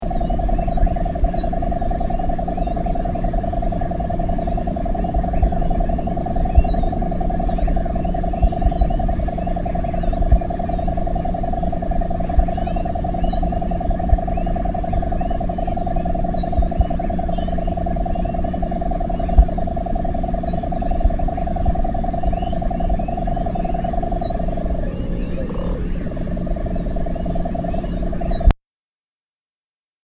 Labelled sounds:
Lesser Nighthawk (Chordeiles acutipennis)
- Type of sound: song
- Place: Minatitlan, refineria de Santa Alejandrina, Veracruz, Mexico
- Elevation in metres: 30
- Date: 2009-04-23 3:00